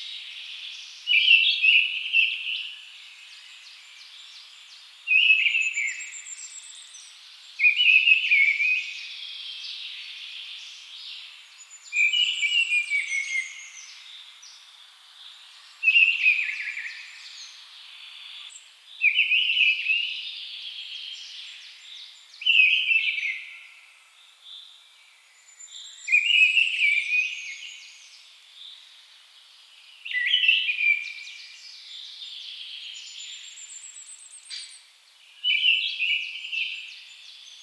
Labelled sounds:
Mistle Thrush (Turdus viscivorus)
- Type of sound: song